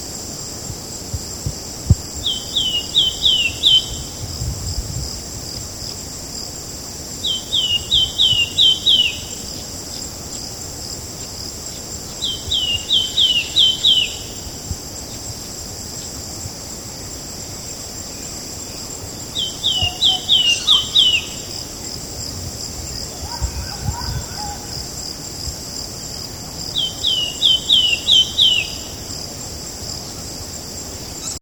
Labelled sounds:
Biak Black Flycatcher (Myiagra atra)
- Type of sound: song